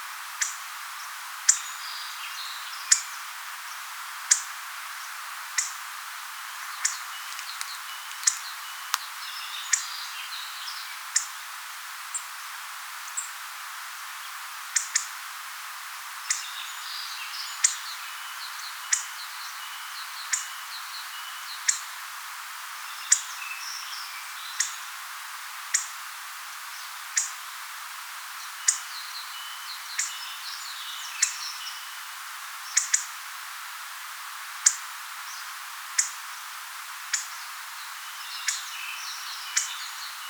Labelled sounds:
Hawfinch (Coccothraustes coccothraustes)
- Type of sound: call